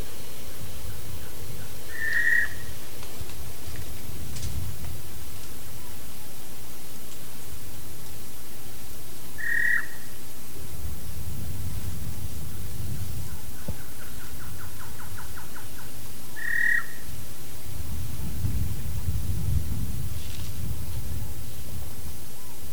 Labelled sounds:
Lesser Ground Cuckoo (Morococcyx erythropygus)
- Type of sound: song?